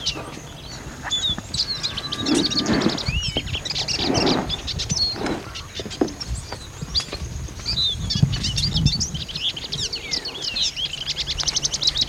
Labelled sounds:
Saffron Siskin (Spinus siemiradzkii)